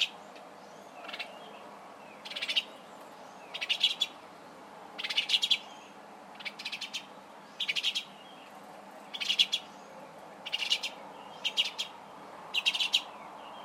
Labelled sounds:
House Sparrow (Passer domesticus)
- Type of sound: alarm call